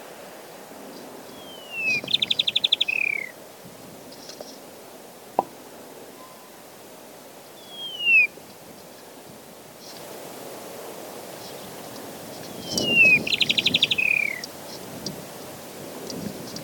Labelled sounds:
African Rock Pipit (Anthus crenatus)
- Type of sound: song
- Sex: male
- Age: adult
- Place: Fransmankop, Hanover, Northern Cape, South Africa
- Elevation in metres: 1400
- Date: 2013-03-11 09:30